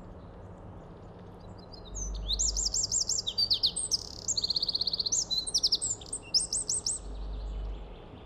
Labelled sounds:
Eurasian Wren (Troglodytes troglodytes)
- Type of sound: song
- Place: Davydiv, Pustomytivs'kyi district, L'vivs'ka oblast, Ukraine
- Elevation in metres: 340
- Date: 2021-04-13 13:30